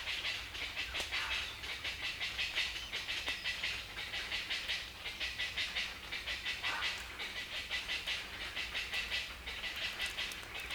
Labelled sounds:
Grey Heron (Ardea cinerea)